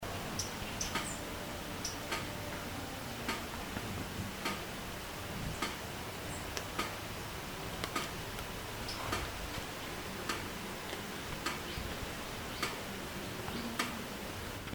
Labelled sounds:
Black Inca (Coeligena prunellei)
- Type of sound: song
- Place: Rogitama (Reserva Principe de Arcabuco), Colombia
- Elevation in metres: 2300
- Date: 2011-12-11 08:00